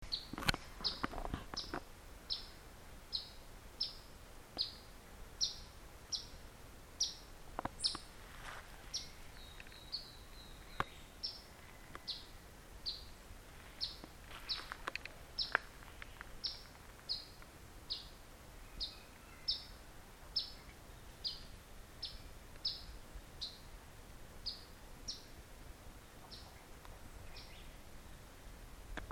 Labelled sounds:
Swainson's Warbler (Limnothlypis swainsonii)
- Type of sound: call
- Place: Guanaja, Bay Islands below Roland's Garden Guest House, Honduras
- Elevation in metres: 10
- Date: 2017-01-21 08:00
- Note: This call was given frequently while foraging. The call continued to be given while the bird was in flight for a few seconds, when it moved from one side of the trail to the other (that move is included in the cut). Recording equipment was an Olympus digital voice recorder WS-853